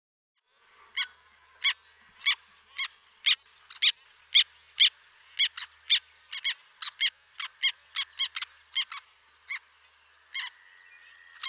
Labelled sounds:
Black Tern (Chlidonias niger)
- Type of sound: flight call
- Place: Pembina Trail State Natural Area, Polk County, Minnesota, United States
- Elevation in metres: 320
- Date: 2011-05-29 14:19
- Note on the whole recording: flying around marsh